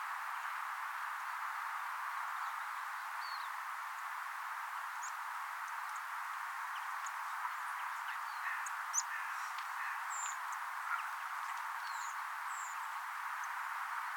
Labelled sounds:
Rustic Bunting (Emberiza rustica)
- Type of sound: flight call
- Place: Telpost De Vulkaan, Den Haag, Zuid-Holland, Netherlands
- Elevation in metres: 30
- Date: 2021-10-23 10:46